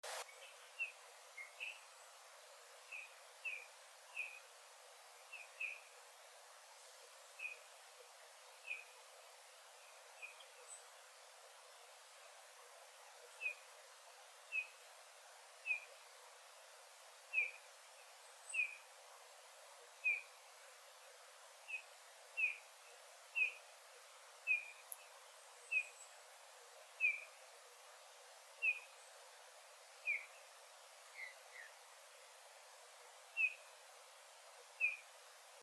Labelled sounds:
Eurasian Bullfinch (Pyrrhula pyrrhula)
- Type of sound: call, song
- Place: Augsburg, Siebenbrunn-Süd north, Germany
- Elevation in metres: 500
- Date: 2017-10-13 18:30